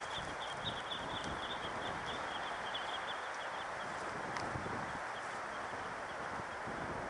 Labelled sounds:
Parrot Crossbill (Loxia pytyopsittacus)
- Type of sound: flight call
- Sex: female, male
- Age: adult, juvenile
- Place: Schouwen-Duiveland (near Burgh-Haamstede), Schouwen-Duiveland, Zeeland, Netherlands
- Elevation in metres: 20
- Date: 2017-12-18 11:30
- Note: At least 10 parrot crossbills overwinter in a pine forrest near coast of North Sea, Zeeland (NL)